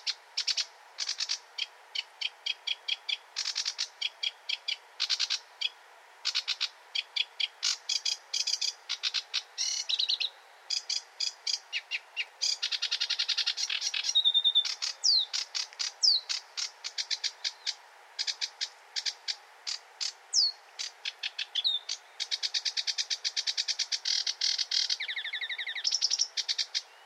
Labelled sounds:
Sedge Warbler (Acrocephalus schoenobaenus)
- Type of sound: song